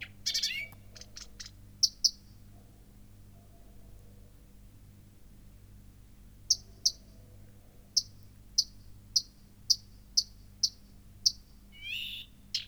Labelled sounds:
Blyth's Reed Warbler (Acrocephalus dumetorum)